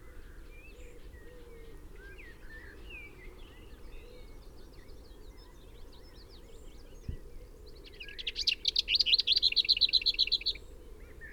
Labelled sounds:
Lesser Whitethroat (Curruca curruca)
- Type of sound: song